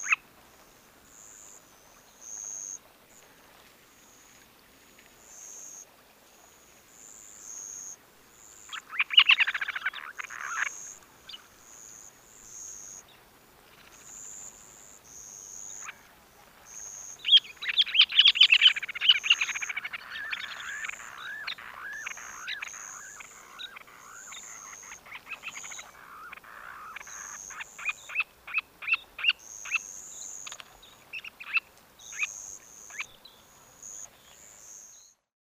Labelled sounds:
Semipalmated Plover (Charadrius semipalmatus)
- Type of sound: call